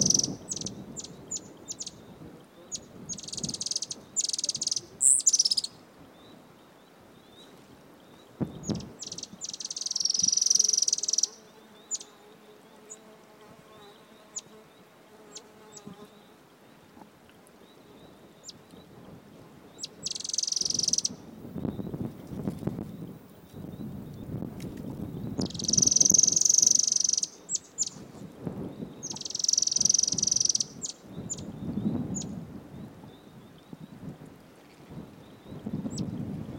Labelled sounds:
Chestnut-winged Cinclodes (Cinclodes albidiventris)